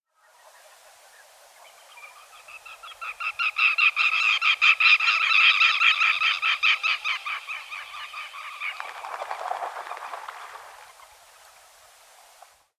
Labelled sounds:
Andean Lapwing (Vanellus resplendens)
- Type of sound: call
- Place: Junin Lake, Junín, Peru
- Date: 2008-08-01 05:45
- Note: ID certainty 100%. (Archiv. tape 535 side A track 6 seq. B)